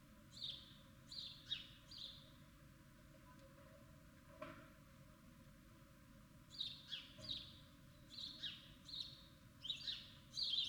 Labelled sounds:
House Sparrow (Passer domesticus)